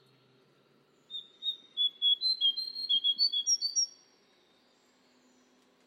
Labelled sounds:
Lesser Shortwing (Brachypteryx leucophris)
- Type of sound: song
- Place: Licin, Kabupaten Banyuwangi, Jawa Timur, Indonesia
- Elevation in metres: 1700
- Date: 2017-06-25 09:00